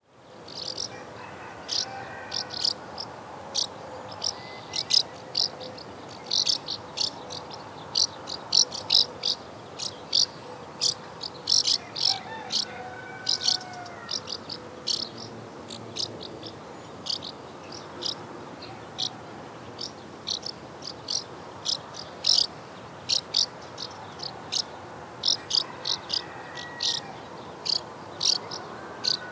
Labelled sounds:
Common House Martin (Delichon urbicum)
- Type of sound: flight call
- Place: Salinas da Ribeira do Almargem, Tavira, Faro, Portugal
- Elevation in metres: 0
- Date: 2022-08-05 06:59